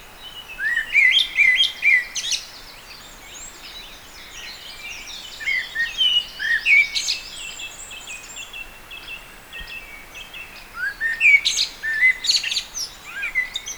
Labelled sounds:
Common Blackbird (Turdus merula)
- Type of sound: song